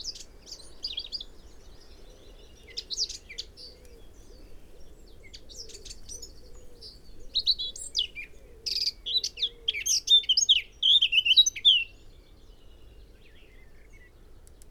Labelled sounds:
Eurasian Blackcap (Sylvia atricapilla)
- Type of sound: song